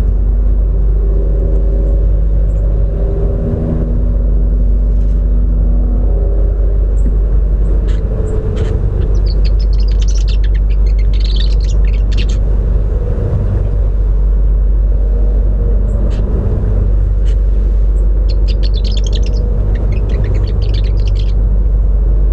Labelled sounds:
Marsh Wren (Cistothorus palustris)